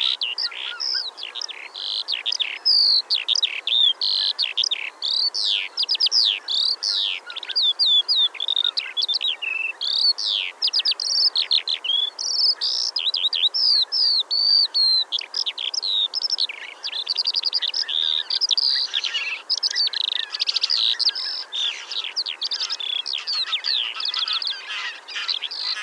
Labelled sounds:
Eurasian Skylark (Alauda arvensis)
- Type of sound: song